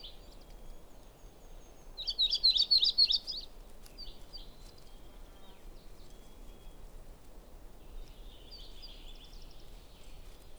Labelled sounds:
Audubon's Warbler (Setophaga auduboni)
- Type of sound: song